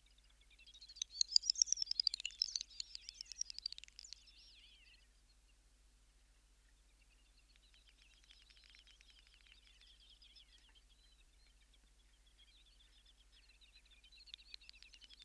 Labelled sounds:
Great Snipe (Gallinago media)